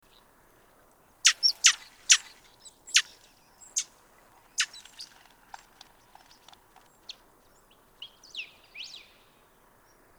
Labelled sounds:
Rufous-sided Warbling Finch (Poospizopsis hypocondria)
- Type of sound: call
- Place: Middle Cerro Tunari, Cochabamba dept., Bolivia
- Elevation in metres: 3400
- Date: 2013-08-21 07:50
- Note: calls a single bird that responded immediately and aggressively to pishing but then flew away quickly. Habitat was open dry scrub on a flat area below steep rocky slopes